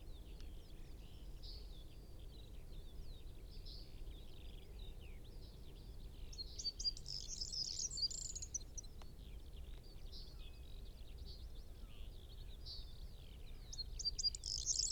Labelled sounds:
Corn Bunting (Emberiza calandra)
- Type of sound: song